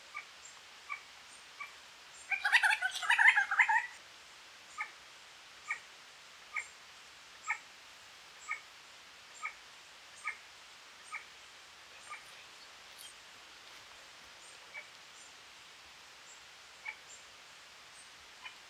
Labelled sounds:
Resplendent Quetzal (Pharomachrus mocinno)
- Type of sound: call, flight call
- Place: near Paraiso Lodge, Parque Nacional Los Quetzales (near San Gerardo de Dota), Dota, Cartago, Costa Rica
- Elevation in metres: 2400
- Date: 2015-02-18 15:57
- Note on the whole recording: two males seen, sitting in big trees, shouting and then flying. Distance between 20 and 50 m, not rainy. Recording new edited, HPF and shortened